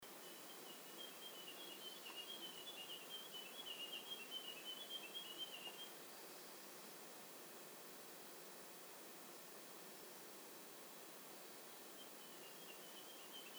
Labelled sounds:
Matinan Blue Flycatcher (Cyornis sanfordi)
- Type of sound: song
- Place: Gunung Ambang, Sulawesi, Indonesia
- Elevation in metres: 1500
- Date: 2014-10-06 07:18